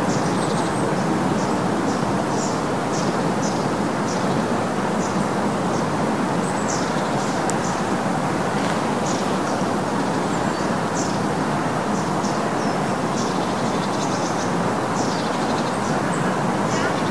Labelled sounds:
Long-tailed Tit (Aegithalos caudatus)